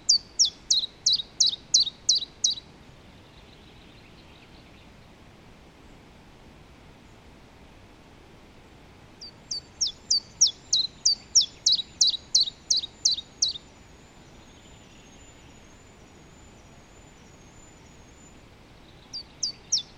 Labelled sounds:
Common Chiffchaff (Phylloscopus collybita)
- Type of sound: song